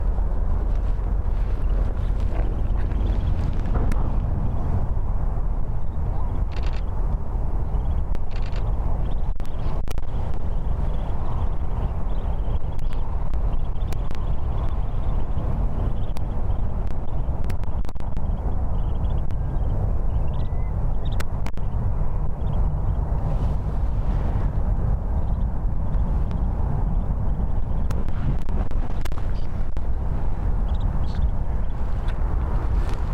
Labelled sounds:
Snow Bunting (Plectrophenax nivalis)
- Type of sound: call
- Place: Arrondissement Brugge (near Brugge), West-Vlaanderen, Vlaams Gewest, Belgium
- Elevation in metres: 0
- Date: 2022-12-18 13:30
- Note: Flock of 22 birds